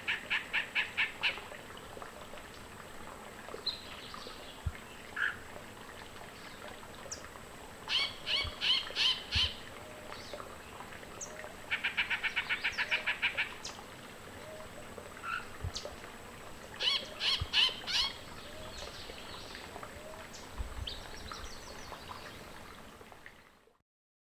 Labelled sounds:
Yellow-breasted Chat (Icteria virens)
- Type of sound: song